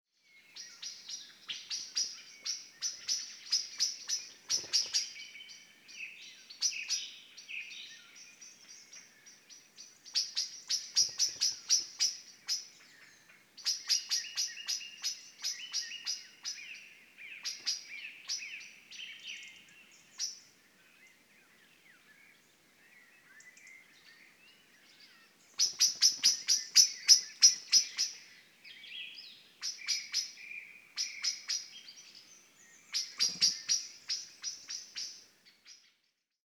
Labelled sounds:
Common Blackbird (Turdus merula)
- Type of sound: evening alarm
- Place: Salvezines, Aude, Occitanie, France
- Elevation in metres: 1100
- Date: 2022-02-27 19:05